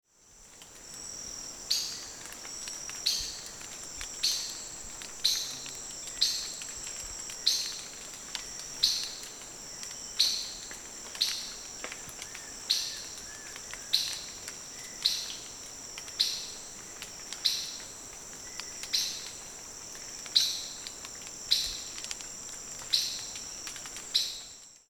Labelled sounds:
Plain-brown Woodcreeper (Dendrocincla fuliginosa)
- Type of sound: call
- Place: Roura, crique Nancibo, French Guiana
- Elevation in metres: 40
- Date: 2011-10-21